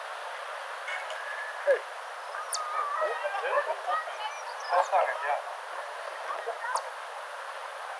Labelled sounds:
Zitting Cisticola (Cisticola juncidis)
- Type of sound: flight call
- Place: Breskens, Telpost, Netherlands
- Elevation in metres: 10
- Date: 2020-05-30 13:14